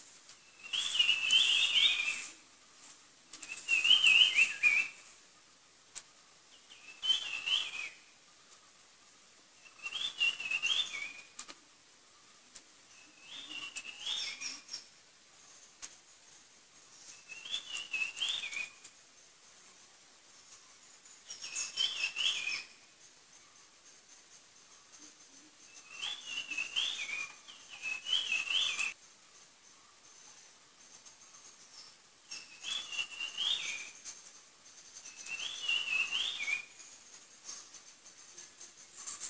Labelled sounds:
Brown-cheeked Fulvetta (Alcippe poioicephala)
- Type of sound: call